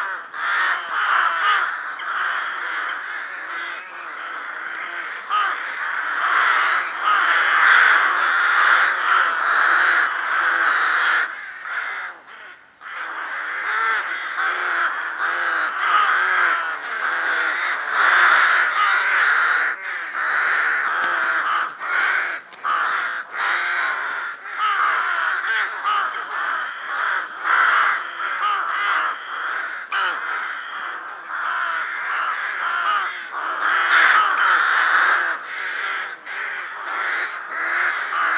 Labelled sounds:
Rook (Corvus frugilegus)
- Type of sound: call